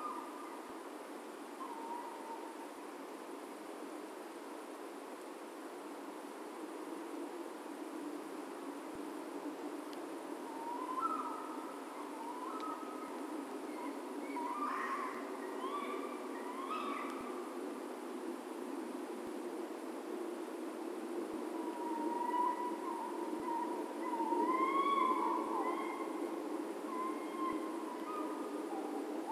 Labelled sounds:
Tawny Owl (Strix aluco)